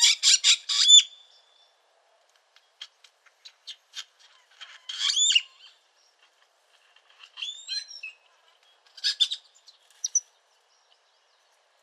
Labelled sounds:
Great-tailed Grackle (Quiscalus mexicanus)